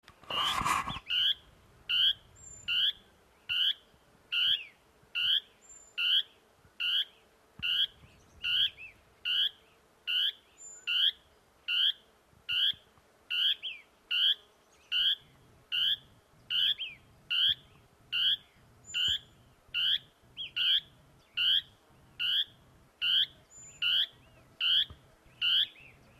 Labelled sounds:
Dusky Tapaculo (Scytalopus fuscus)
- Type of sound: song
- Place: PN Yerba Loca, Chile
- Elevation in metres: 1900
- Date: 2012-01-31 11:30